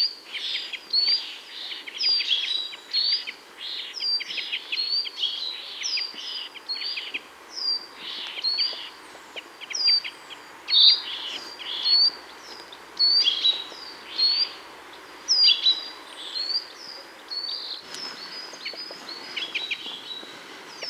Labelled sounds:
Red Crossbill (Loxia curvirostra)
- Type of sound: call